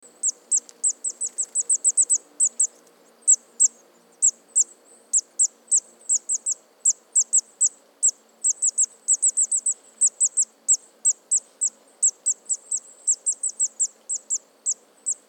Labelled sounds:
Goldcrest (Regulus regulus)
- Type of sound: call
- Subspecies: regulus
- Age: juvenile
- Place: Forêt Domaniale de Rambouillet (near Gambaiseuil), Yvelines, Île-de-France, France
- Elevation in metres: 170
- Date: 2013-08-04 18:00
- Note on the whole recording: Begging calls from a fledged juvenile flying after an adult